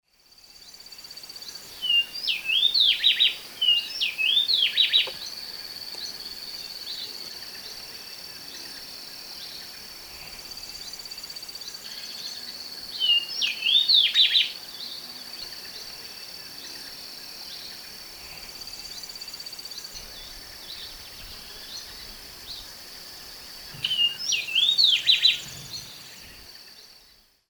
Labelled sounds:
Speckle-breasted Wren (Pheugopedius sclateri)
- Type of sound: song
- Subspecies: paucimaculatus
- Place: Loja: Macará-Zapotillo road, Ecuador
- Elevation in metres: 600